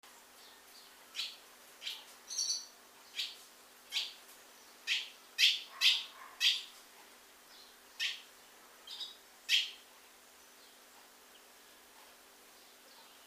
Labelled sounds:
Barn Swallow (Hirundo rustica)
- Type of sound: call, flight call, song
- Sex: female, male
- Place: chiclana, cádiz, andalucía, Spain
- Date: 2017-02-27
- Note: Construyendo el nido. Esta pareja cría en la lámpara del salón de una amiga, y es el segundo año que lo hacen allí. El hábitat es una serie de casas dispersas intercaladas con fragmentos de campo